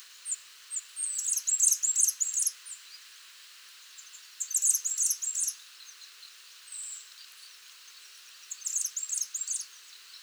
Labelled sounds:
Blue-capped Tanager (Sporathraupis cyanocephala)
- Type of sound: song
- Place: Sacramento Alto, La Paz, BO, Bolivia
- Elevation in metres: 2500
- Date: 2023-12-27 07:36